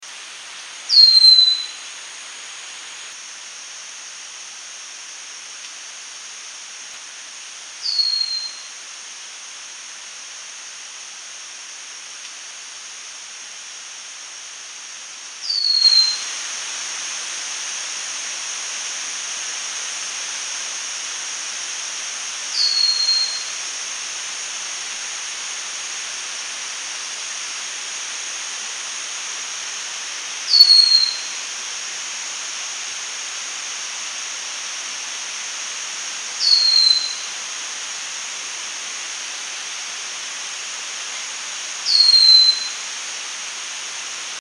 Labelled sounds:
Blue Whistling Thrush (Myophonus caeruleus)
- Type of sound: call
- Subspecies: flavirostris
- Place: Gunung Halimun-Salak National Park, West Java, Indonesia
- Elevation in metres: 1600
- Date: 2016-07-19 13:35